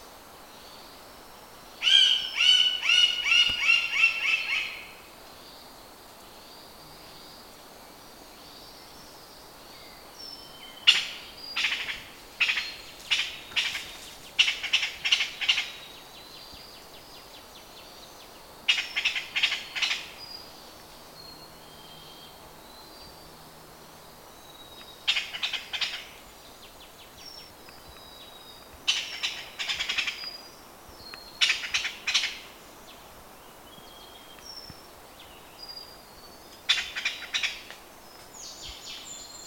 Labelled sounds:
Bay Woodpecker (Blythipicus pyrrhotis)
- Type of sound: call
- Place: KM21, Doi Angkhang, Chiang Mai, Thailand
- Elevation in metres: 1750
- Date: 2014-03-02 18:00
- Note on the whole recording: 2 birds chasing each other. Evergreen forest slope, below km 21, northeast of Ban Luang , at 1750m. Dusk